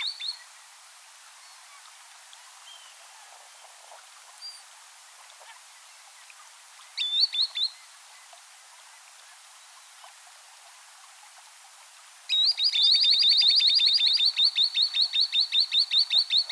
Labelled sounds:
Green Sandpiper (Tringa ochropus)
- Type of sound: call